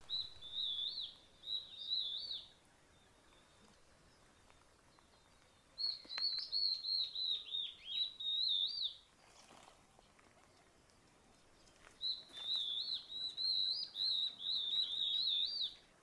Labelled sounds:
Stripe-backed Antbird (Myrmorchilus strigilatus)
- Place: Potengi, Ceará, Brazil
- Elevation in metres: 550
- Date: 2021-01-11 15:00